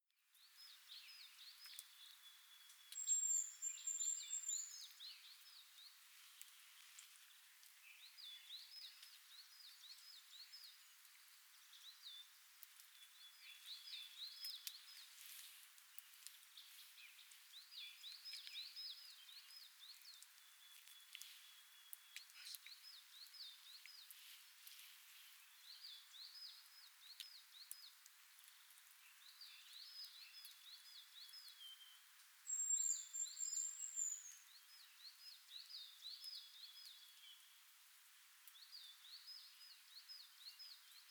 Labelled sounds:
Hazel Grouse (Tetrastes bonasia)
- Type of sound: song
- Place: Garmisch-Partenkirchen (near Mittenwald), Upper Bavaria, Bavaria, Germany
- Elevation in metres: 1500
- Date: 2023-04-29 08:00